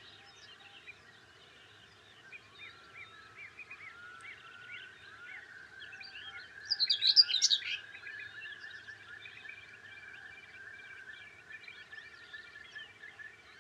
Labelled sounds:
Common Whitethroat (Curruca communis)
- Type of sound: song